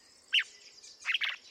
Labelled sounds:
Olivaceous Elaenia (Elaenia mesoleuca)
- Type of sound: Song
- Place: Alrededores del Infiernillo, Uruguay
- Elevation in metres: 200
- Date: 2010-12-01